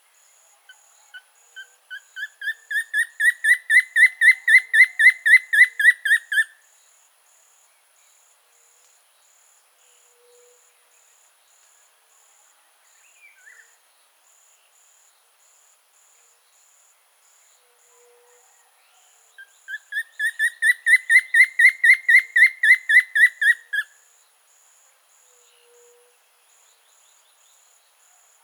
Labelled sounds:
Cocoa Woodcreeper (Xiphorhynchus susurrans)
- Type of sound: song
- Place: Mana Dulce, Cundinamarca, Colombia
- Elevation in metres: 380
- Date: 2020-03-31 17:30